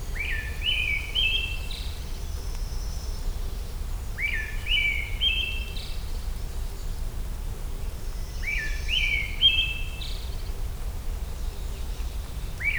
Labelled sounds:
Pale Thrush (Turdus pallidus)
- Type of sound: song